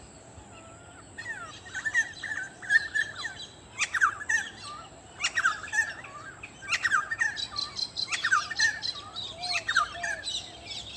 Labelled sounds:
Helmeted Friarbird (Philemon buceroides)
- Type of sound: song
- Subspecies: gordoni
- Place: Charles Darwin University, Darwin Municipality, Northern Territory, Australia
- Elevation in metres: 10
- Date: 2022-08-23 07:21